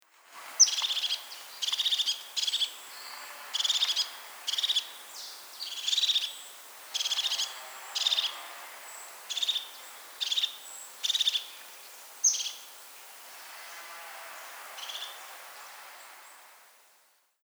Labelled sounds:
European Crested Tit (Lophophanes cristatus)
- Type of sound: call
- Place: Naturpark Stromberg-Heuchelberg, Baden-Württemberg, Germany
- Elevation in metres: 400
- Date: 2014-11-22